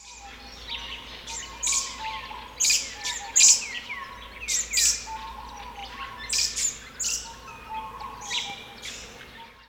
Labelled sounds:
Little Lorikeet (Parvipsitta pusilla)
- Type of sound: call
- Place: Glen Alice, New South Wales, Australia
- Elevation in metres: 950
- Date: 2013-11-14 15:30